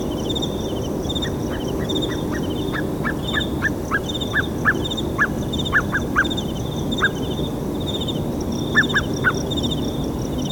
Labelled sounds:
Common Poorwill (Phalaenoptilus nuttallii)
- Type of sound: flight call